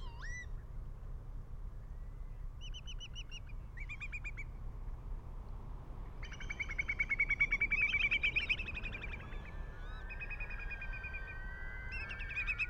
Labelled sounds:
Eurasian Whimbrel (Numenius phaeopus)
- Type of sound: call